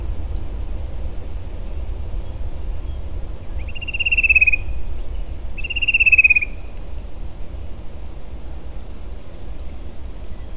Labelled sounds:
Fan-tailed Cuckoo (Cacomantis flabelliformis)
- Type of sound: song
- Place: Bellfield, Northern Grampians Shire, Victoria, Australia
- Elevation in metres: 700
- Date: 2019-11-03 13:25
- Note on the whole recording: From an ARU recording along the Mt Rosea track. Some wind interference